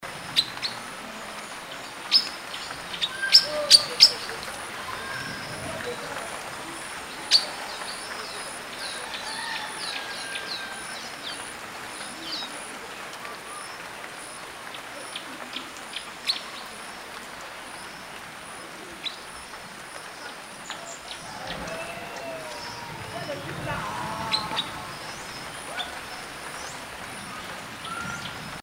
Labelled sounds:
Black-necked Weaver (Ploceus nigricollis)
- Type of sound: call
- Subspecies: brachypterus
- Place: Boseme Inn, Mundemba, Cameroon
- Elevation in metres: 100
- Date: 2012-03-28
- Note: Several birds moving through the garden after a rain shower